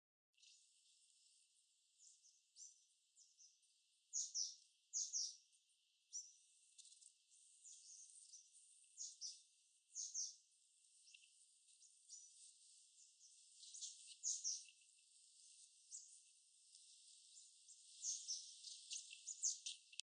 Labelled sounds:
Spotted Scrubwren (Sericornis maculatus)
- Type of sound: call
- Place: Ocean Beach Caravan Park, Shire of Denmark, Western Australia, Australia
- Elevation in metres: 0
- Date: 2020-12-06 10:30